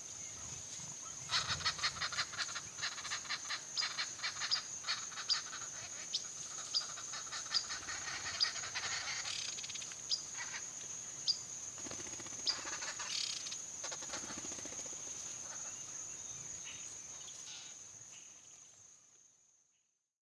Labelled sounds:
Arrow-marked Babbler (Turdoides jardineii)
- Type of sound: call